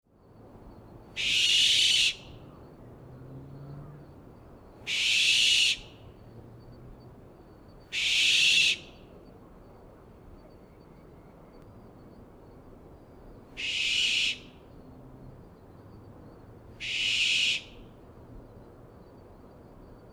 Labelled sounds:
Australian Masked Owl (Tyto novaehollandiae)
- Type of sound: begging call, call
- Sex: female
- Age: juvenile
- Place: Long Point, Campbelltown City Council, New South Wales, Australia
- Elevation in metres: 40
- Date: 2016-08-10 18:30
- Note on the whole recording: Begging calls of a fledged juvenile female around time of feeding. Adult lands nearby at 0:30 - doesn't call - with a Common Myna Acridotheres tristis. Juvenile flies to adult at 0:37 to take food while continuing with begging calls